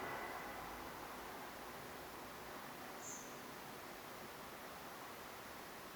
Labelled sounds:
Common Blackbird (Turdus merula)
- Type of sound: nocturnal flight call
- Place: Valencia city, Comunidad Valenciana, Spain
- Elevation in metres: 10
- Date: 2020-03-26 04:12
- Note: Recorded within the city. Unedited